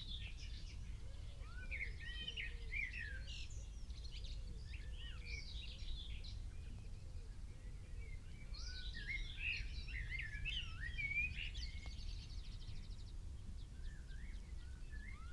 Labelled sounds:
Common Blackbird (Turdus merula)